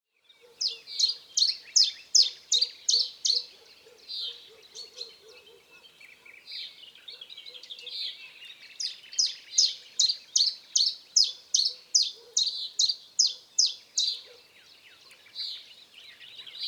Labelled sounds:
Common Chiffchaff (Phylloscopus collybita)
- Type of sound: song
- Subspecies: menzbieri
- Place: Darkesh, Maneh Va Samalqan, North Khorasan Province, Iran
- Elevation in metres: 1400
- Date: 2022-04-30 06:20